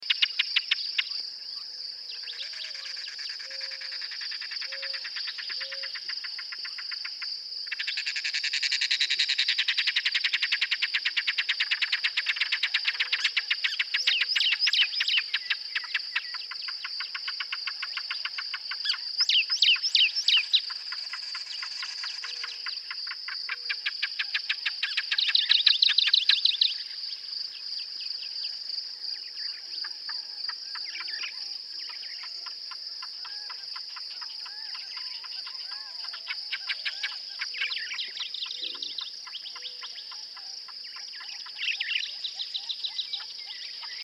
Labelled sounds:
Cactus Wren (Campylorhynchus brunneicapillus)
- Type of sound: call
- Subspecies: couesi
- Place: Happy Camp Canyon, Dos Cabezas Mtns., Cochise County, Arizona, United States
- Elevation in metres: 1200
- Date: 2020-07-27 05:10
- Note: multiple birds interacting vocally